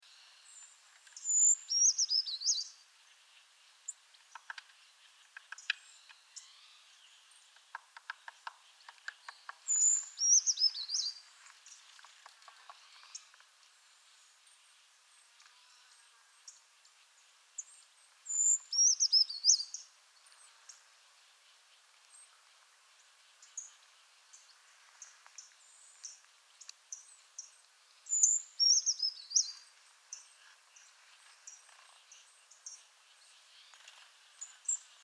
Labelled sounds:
Brown Creeper (Certhia americana)
- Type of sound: song
- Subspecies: albescens
- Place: Barfoot Park, Chiricahua Mountains, Cochise County, Arizona, United States
- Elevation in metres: 2600
- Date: 2020-08-09 08:43